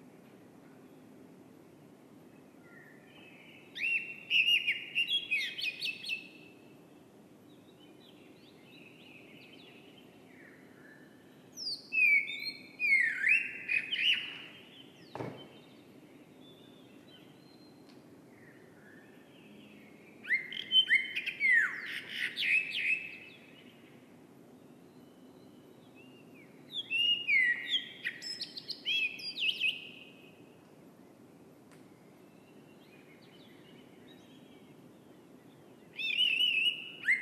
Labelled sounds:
Chinese Blackbird (Turdus mandarinus)